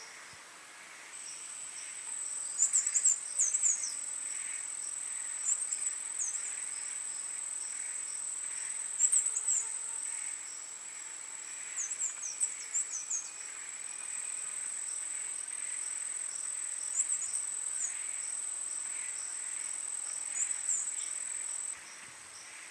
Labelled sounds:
Pale-tailed Barbthroat (Threnetes leucurus)